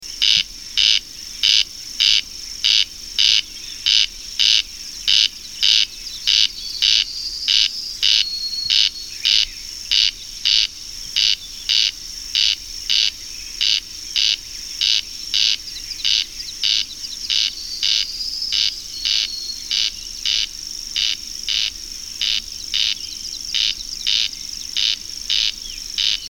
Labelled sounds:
Corn Crake (Crex crex)
- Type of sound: Song
- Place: Marma, Uppland, Sweden
- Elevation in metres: 0
- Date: 1991-07-06 02:00